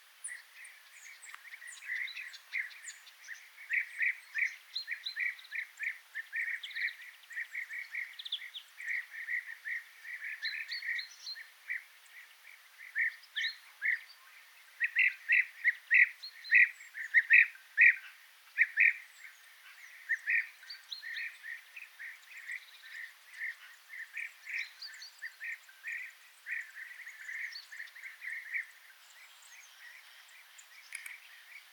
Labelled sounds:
European Bee-eater (Merops apiaster)
- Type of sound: flight call